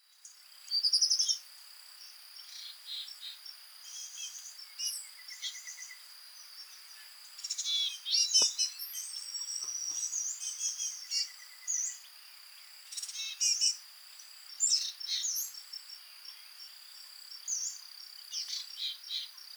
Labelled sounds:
White-bellied Erpornis (Erpornis zantholeuca)
- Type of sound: call
- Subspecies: sordida
- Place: Tad Fane, Paksong KM38, Champasak, Laos
- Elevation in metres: 950
- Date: 2022-01-30 08:20
- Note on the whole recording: 2-4 birds calling while feeding in mixed species flock